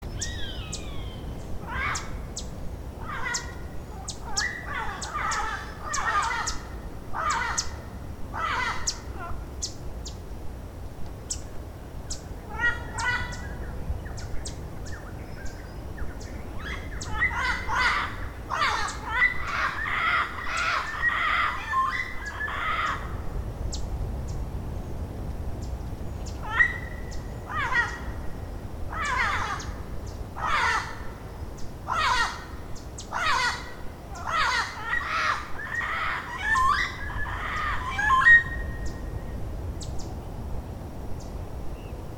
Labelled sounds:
Yellow-naped Amazon (Amazona auropalliata)
- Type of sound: flight call
- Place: Provincia de Guanacaste, Costa Rica
- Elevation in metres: 50
- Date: 2017-01-22 08:30